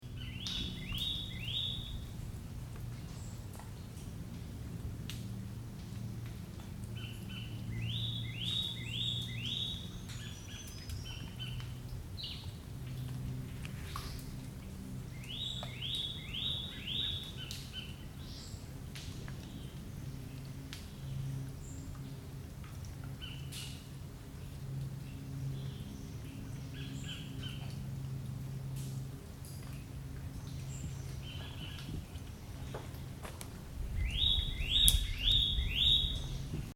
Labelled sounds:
Broad-billed Flycatcher (Myiagra ruficollis)
- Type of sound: call
- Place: End of the Mangrove Boardwalk (near East Point), City of Darwin, Northern Territory, Australia
- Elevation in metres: 10
- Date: 2023-08-18 11:43